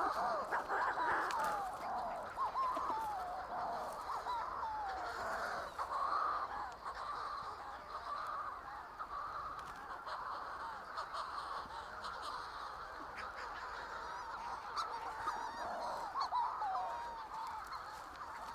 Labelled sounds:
Manx Shearwater (Puffinus puffinus)
- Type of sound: call